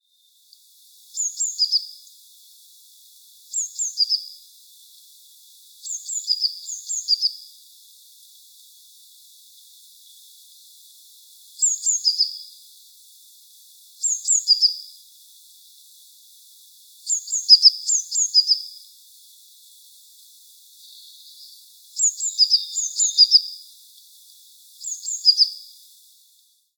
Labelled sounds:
Eurasian Blue Tit (Cyanistes caeruleus)
- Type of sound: song
- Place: Riesewohld 4, Dithmarschen, Schleswig-Holstein, Germany
- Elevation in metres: 50
- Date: 2013-04-11 14:37
- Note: In needle forest near dedicuous forest